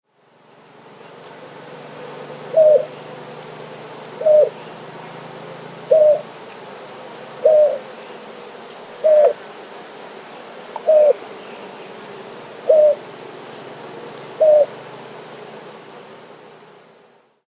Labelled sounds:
Blue Ground Dove (Claravis pretiosa)
- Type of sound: canto
- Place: Mata do Lobo, Brazil
- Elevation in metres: 850
- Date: 2018-04-03 16:30